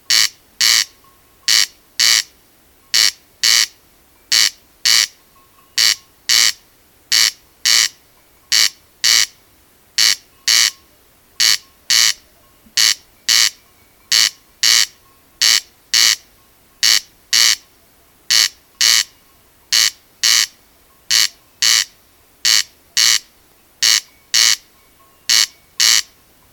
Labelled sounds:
Corn Crake (Crex crex)
- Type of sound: song